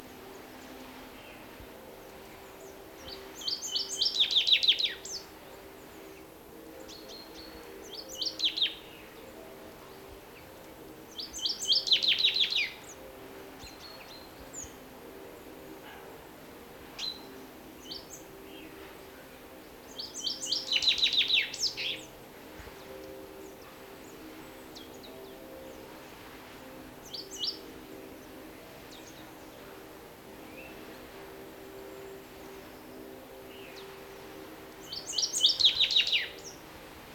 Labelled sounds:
Common Chaffinch (Fringilla coelebs)
- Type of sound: song, subsong
- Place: Rheindelta - Rheinholz, Gaißau, Vorarlberg, Austria
- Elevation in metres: 420
- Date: 2021-02-14 9:00